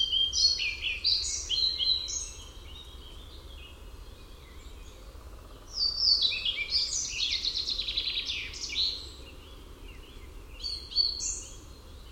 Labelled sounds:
European Pied Flycatcher (Ficedula hypoleuca)
- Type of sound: song